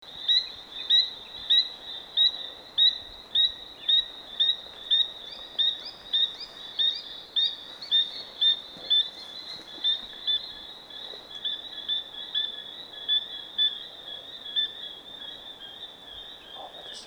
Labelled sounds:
Madagascar Flufftail (Sarothrura insularis)
- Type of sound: call
- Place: Analamazoatra Reserve, Moramanga, Province de Tamatave, Madagascar
- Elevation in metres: 950
- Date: 2019-08-16 10:00